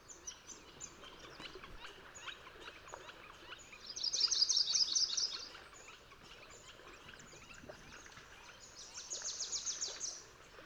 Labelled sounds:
Red-breasted Sapsucker (Sphyrapicus ruber)
- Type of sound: call
- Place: John Prince Research Forest, Canada
- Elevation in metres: 750
- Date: 2022-05-13 07:00